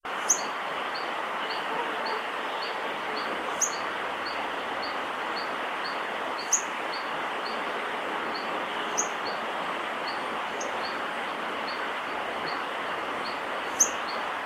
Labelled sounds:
Whiskered Myiobius (Myiobius barbatus)
- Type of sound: call
- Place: Reserva Natural Salto Morato, Guaraqueçaba, Paraná, Brazil
- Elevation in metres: 30
- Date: 2014-01-10 17:00